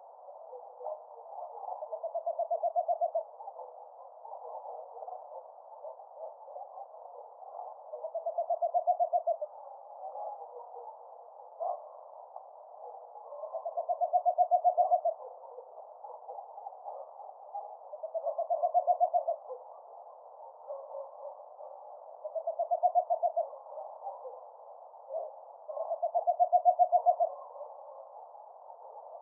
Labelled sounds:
Tropical Screech Owl (Megascops choliba)
- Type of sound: song